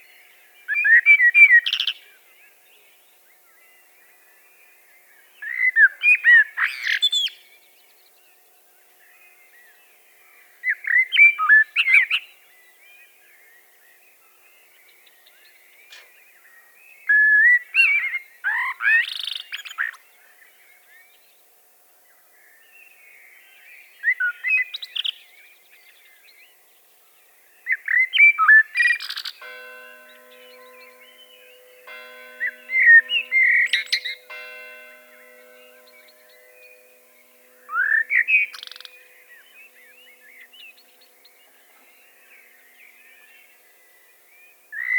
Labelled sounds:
Common Blackbird (Turdus merula)